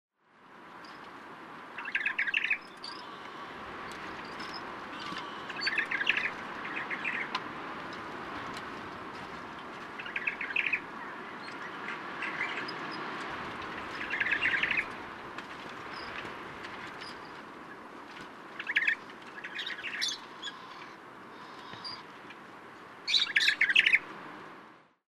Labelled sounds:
Pale-winged Starling (Onychognathus nabouroup)
- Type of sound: song
- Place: Hohenstein Lodge, Namibia
- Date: 2016-11-09 17:00